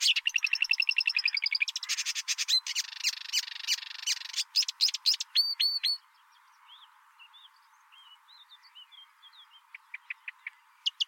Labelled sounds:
Marsh Warbler (Acrocephalus palustris)
- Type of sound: song